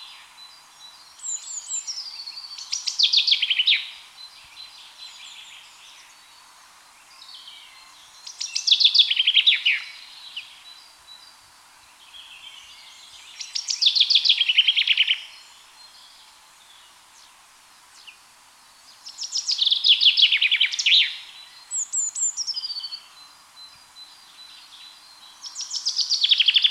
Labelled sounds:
Common Chaffinch (Fringilla coelebs)
- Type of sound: song